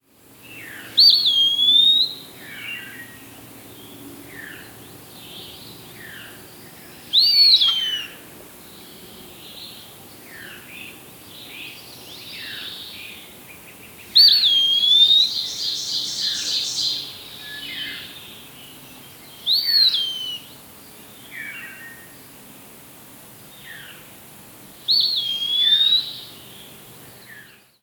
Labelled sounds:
Eastern Wood Pewee (Contopus virens)
- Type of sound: song
- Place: Murphy-Hanrehan Park Reserve, Dakota, Minnesota, United States
- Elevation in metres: 280
- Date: 2011-05-28 10:51
- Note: 'pee-ah-wee' and 'wee-oo' songs. low-frequency noise filtered